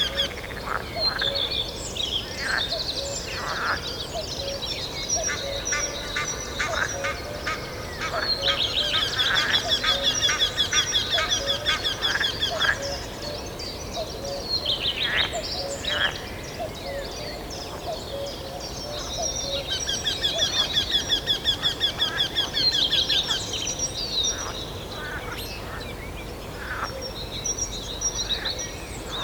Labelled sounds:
Eurasian Wryneck (Jynx torquilla)
- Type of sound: song